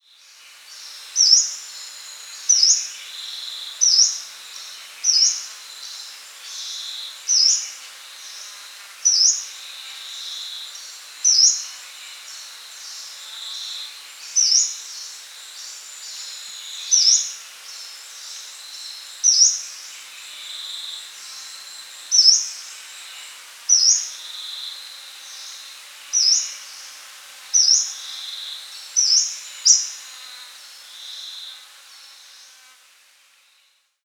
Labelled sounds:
Yellow-browed Warbler (Phylloscopus inornatus)
- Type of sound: call
- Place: Wanautian Phayaphiphak, Khun Tan District, Chiang Rai, Thailand
- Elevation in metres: 1200
- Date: 2023-12-30 14:23